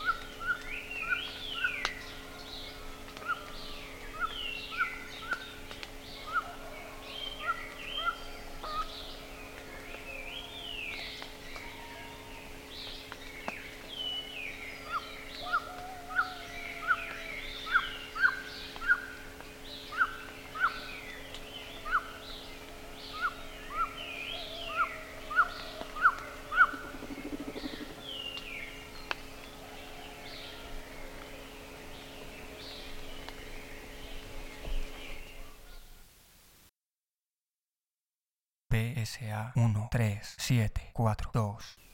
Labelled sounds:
Andean Guan (Penelope montagnii)
- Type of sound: call
- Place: Villa de Leyva, Boyacá, Colombia
- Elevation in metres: 2600